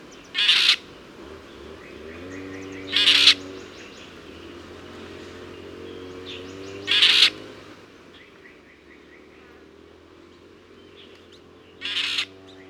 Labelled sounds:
Black Drongo (Dicrurus macrocercus)
- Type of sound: call
- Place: Jiji Wuchang Temple, Taiwan
- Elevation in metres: 240
- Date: 2020-10-29 07:30